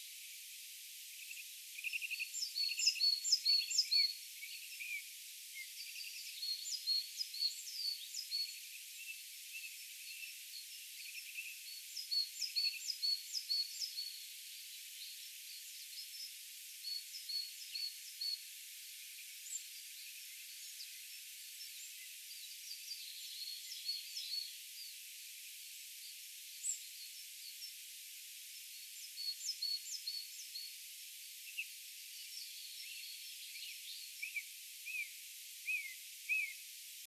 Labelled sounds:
Coal Tit (Periparus ater)